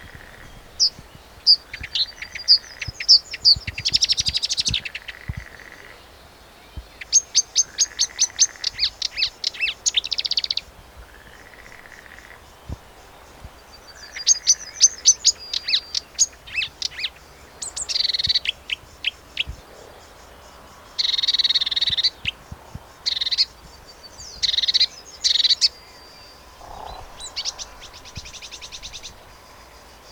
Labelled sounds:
Marsh Warbler (Acrocephalus palustris)
- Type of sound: song
- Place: Gedser, Kroghage, Denmark
- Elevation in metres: 4
- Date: 2010-06-05 06:10